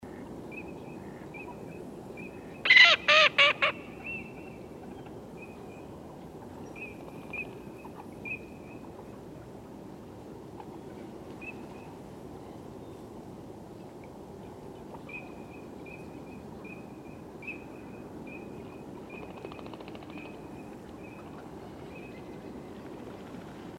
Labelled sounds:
Eurasian Teal (Anas crecca)
- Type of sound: call, song
- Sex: female, male
- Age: adult
- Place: Estany d'Ivars-Vilasana, El Pla d'Urgell, Catalunya, Spain
- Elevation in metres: 240
- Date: 2024-01-02 15:00
- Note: A female calling. In background song of a male